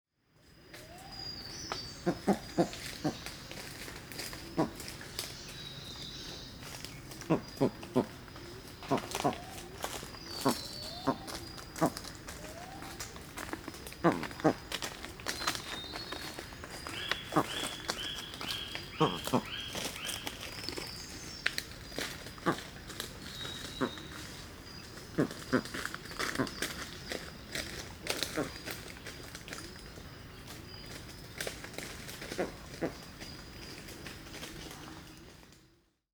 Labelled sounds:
Australian Brushturkey (Alectura lathami)
- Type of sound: call
- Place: Mona Mona, Mareeba Shire, Queensland, Australia
- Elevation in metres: 460
- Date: 2022-02-10 08:00